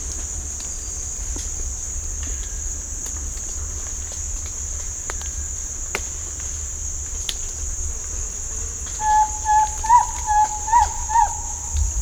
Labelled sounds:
Spotted Antpitta (Hylopezus macularius)
- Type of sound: song